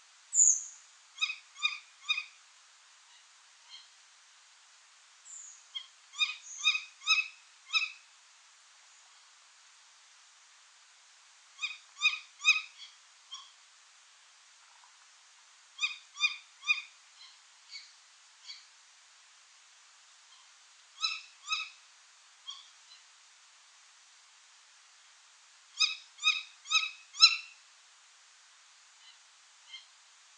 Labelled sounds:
Tawny Owl (Strix aluco)
- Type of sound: call